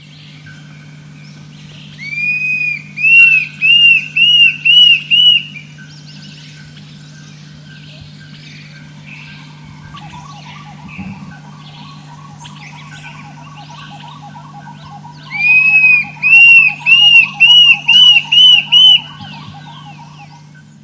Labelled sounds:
Tufted Antshrike (Mackenziaena severa)
- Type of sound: song
- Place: Alto Ribeira State Park (PETAR), São Paulo State, Brazil
- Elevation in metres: 440
- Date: 2008-10-30